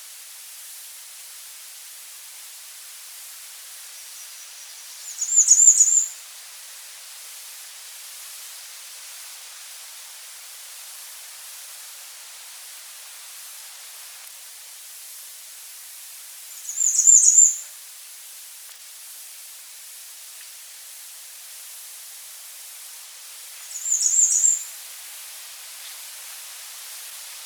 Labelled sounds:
Bay-breasted Warbler (Setophaga castanea)
- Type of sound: song